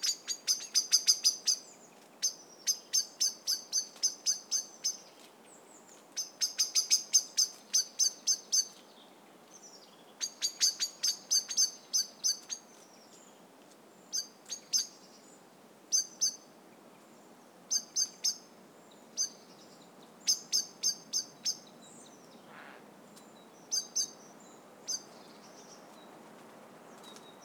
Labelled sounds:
Common Blackbird (Turdus merula)